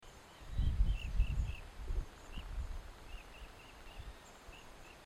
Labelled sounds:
Diamond Firetail (Stagonopleura guttata)
- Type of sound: call
- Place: Little River, Victoria, Australia
- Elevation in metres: 40
- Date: 2014-02-24 10:00
- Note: Two calls from some bushes. Many Rainbow Bee-eaters are also calling